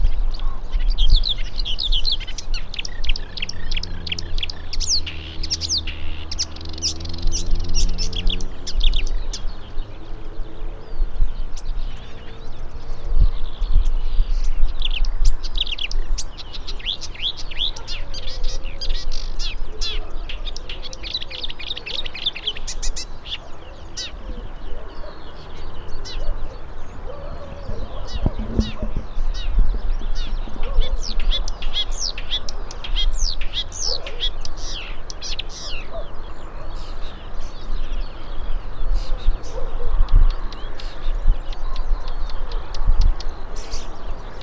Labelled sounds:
Marsh Warbler (Acrocephalus palustris)
- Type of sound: song